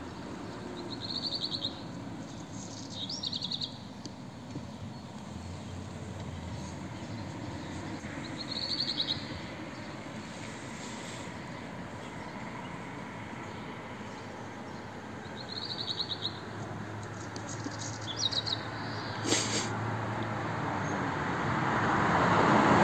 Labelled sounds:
Black Redstart (Phoenicurus ochruros)
- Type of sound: song
- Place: Cuenca Alta del Manzanares (near Soto del Real), Madrid, Comunidad de Madrid, Spain
- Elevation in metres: 1000
- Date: 2020-05-13 8:08